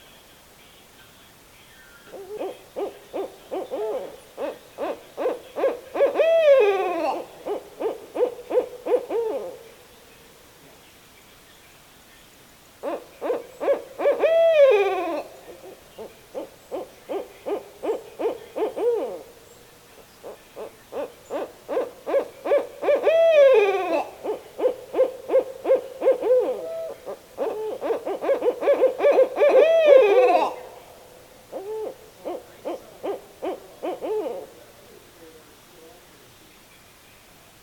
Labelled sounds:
Barred Owl (Strix varia)